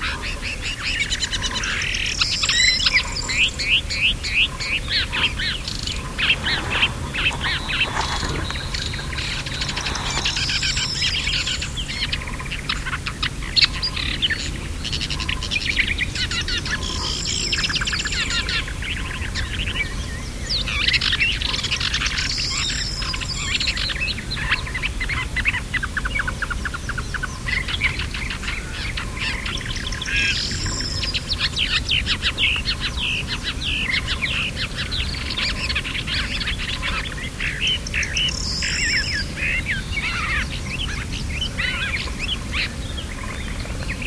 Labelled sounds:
Woodchat Shrike (Lanius senator)
- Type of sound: song